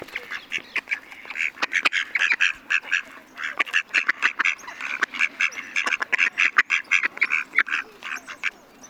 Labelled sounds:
Mallard (Anas platyrhynchos)
- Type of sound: call
- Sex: female, male
- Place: University Parks, Oxford, Oxfordshire, England, United Kingdom
- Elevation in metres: 60
- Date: 2021-03-03 13:33
- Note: Comments: None. Recording modifications: No edits. Recorded using Olympus LS-P1. Habitat (inc. vegetation and level): Birds recorded on a lawn next to a pond, city park. Behaviour: A pair of mallards standing in one spot after successfully chasing off other Mallards and Black-headed Gulls from the area where bread pieces were being dropped to feed them. Sex (with ID cues): None. Weather and other conditions: Cloudy afternoon. Comments on other birds: None